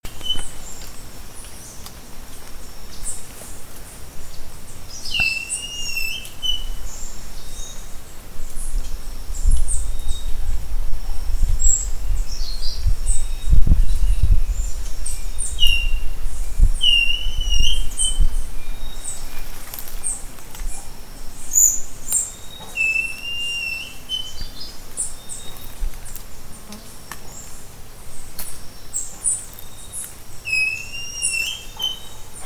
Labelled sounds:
Northern Schiffornis (Schiffornis veraepacis)
- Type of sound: masl approx song
- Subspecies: veraepacis
- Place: El Copal Reserve, Costa Rica
- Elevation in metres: 1000
- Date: 2020-03-11 11:30